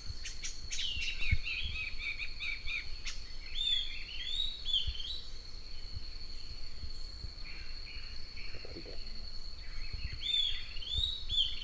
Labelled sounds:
Southern Antpipit (Corythopis delalandi)
- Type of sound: song